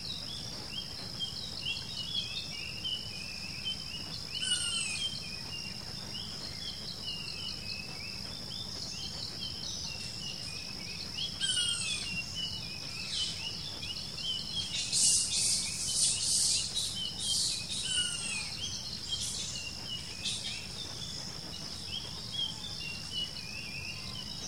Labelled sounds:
Lesser Yellownape (Picus chlorolophus)
- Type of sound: call